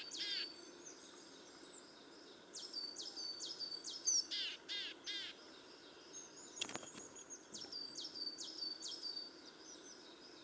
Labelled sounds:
Willow Tit (Poecile montanus)
- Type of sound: call